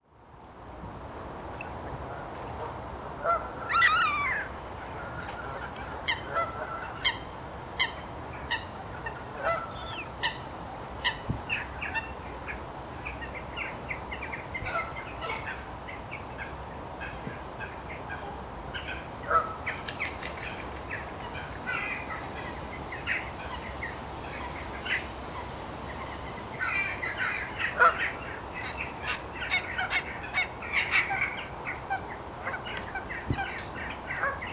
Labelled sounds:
Black-headed Gull (Chroicocephalus ridibundus)
- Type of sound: flight call
- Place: Coombe Country park, Coventry, Warwickshire, England, United Kingdom
- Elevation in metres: 80
- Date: 2020-10-15 16:28